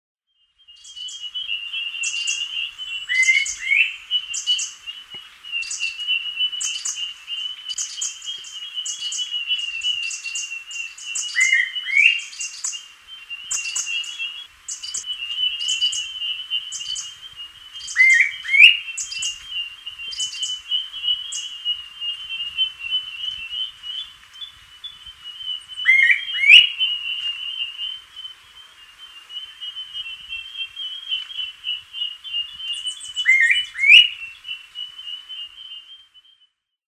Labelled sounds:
Santa Marta Antpitta (Grallaria bangsi)
- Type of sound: song
- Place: Santa Marta Lorenzo road, Magdalena 500 -, Colombia
- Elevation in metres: 2500
- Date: 1994-01-03 07:00